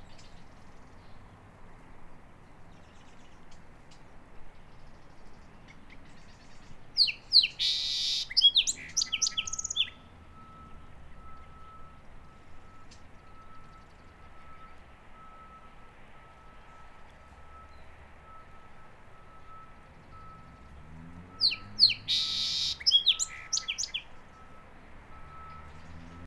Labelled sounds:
Song Sparrow (Melospiza melodia)
- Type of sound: song